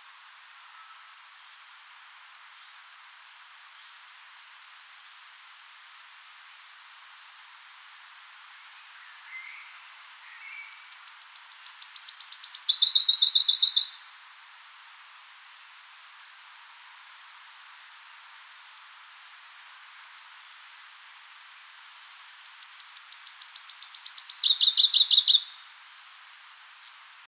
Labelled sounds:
Wood Warbler (Phylloscopus sibilatrix)
- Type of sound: song